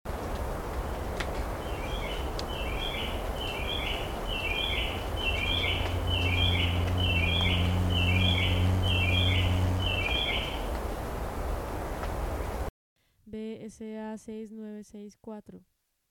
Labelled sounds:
Grey-breasted Wood Wren (Henicorhina leucophrys)
- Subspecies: leucophrys
- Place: PNN Cueva de los Guácharos, Colombia
- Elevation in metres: 1810
- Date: 2001-01-11